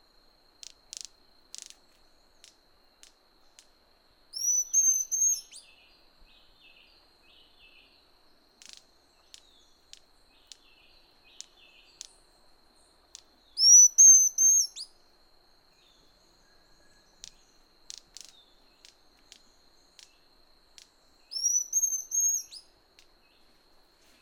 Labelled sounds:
Bronze-olive Pygmy Tyrant (Pseudotriccus pelzelni)
- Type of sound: song